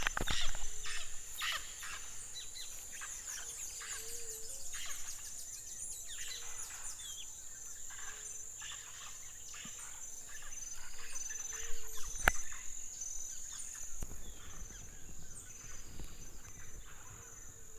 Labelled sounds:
Northern Mealy Amazon (Amazona guatemalae)
- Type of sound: call
- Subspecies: guatemalae
- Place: Bosque del Rio Tigre Lodge, Osa Peninsula, Costa Rica
- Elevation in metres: 80
- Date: 2020-03-06 08:30